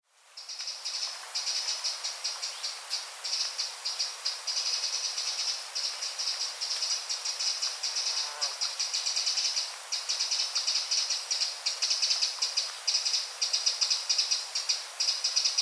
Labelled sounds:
Eurasian Wren (Troglodytes troglodytes)
- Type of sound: alarm call
- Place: Naturpark Stromberg-Heuchelberg, Baden-Württemberg, Germany
- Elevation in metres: 420
- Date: 2014-06-28
- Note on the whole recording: Alarming at Eurasian Jay. Early evening in young coniferous forest